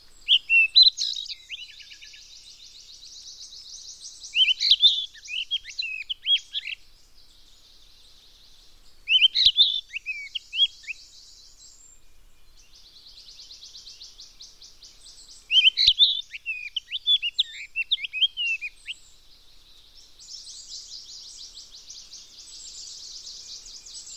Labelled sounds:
Green-backed Flycatcher (Ficedula elisae)
- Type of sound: song